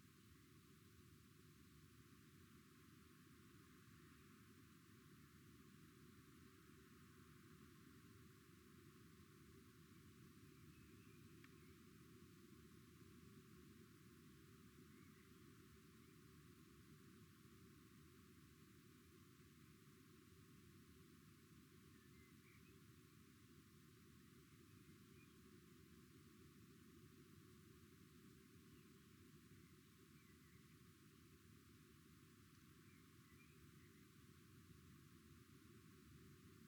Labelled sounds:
Common Blackbird (Turdus merula)
- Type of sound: dawn song